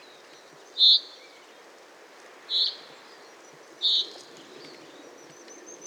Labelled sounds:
Common Chaffinch (Fringilla coelebs)
- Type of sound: call, raincall
- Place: Parc naturel régional du Haut-Jura (near Lamoura), Jura, Bourgogne-Franche-Comté, France
- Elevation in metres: 1400
- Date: 2021-02-26 15:00